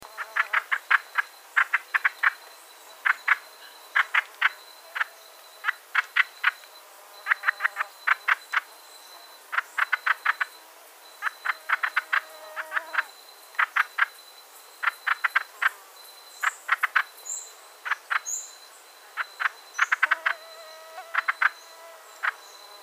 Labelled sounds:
Chestnut-breasted Wren (Cyphorhinus thoracicus)
- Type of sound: call
- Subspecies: thoracicus
- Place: Peru Abra Maruncunca, Puno, Peru
- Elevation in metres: 2050
- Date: 2009-11-08 11:20